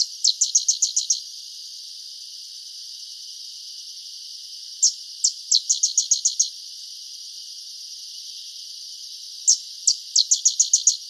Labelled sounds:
Sedge Wren (Cistothorus stellaris)
- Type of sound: song